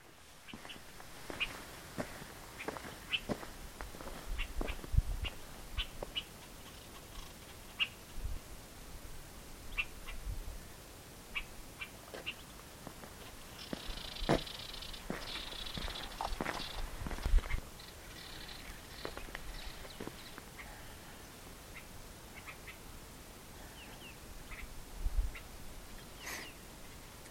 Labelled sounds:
Southern Tchagra (Tchagra tchagra)
- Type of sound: alarm call
- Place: Camdeboo Local Municipality (near Graaff-Reinet), Western District, Eastern Cape, South Africa
- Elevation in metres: 900
- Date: 2020-07-12 08:30